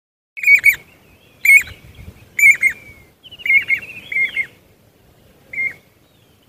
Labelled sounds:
Jacobin Cuckoo (Clamator jacobinus)
- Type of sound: call, flight call
- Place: Pale-Velsao, Goa, India
- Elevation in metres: 10
- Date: 2014-06-29 08:30